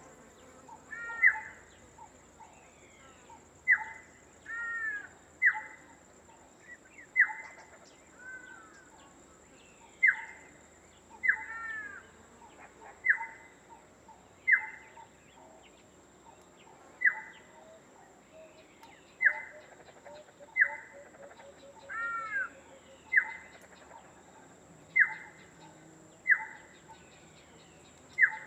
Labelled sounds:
Black-headed Oriole (Oriolus larvatus)
- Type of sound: call